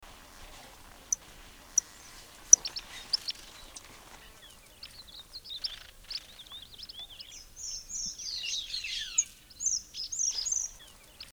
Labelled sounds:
Black-cheeked Waxbill (Brunhilda charmosyna)
- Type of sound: call
- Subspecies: charmosyna
- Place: Awash National Park, Ethiopia
- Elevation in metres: 1000
- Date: 2014-12-25 10:15
- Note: natural vocalization; two call types from a pair of birds moving low through dense scrub in mostly open grassland and thornscrub